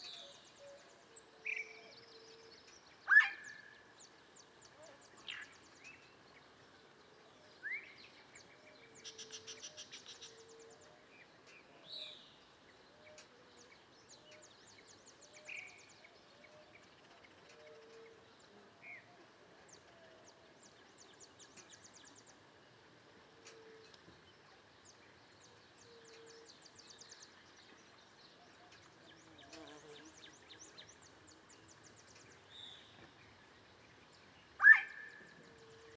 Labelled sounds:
Elegant Quail (Callipepla douglasii)
- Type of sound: song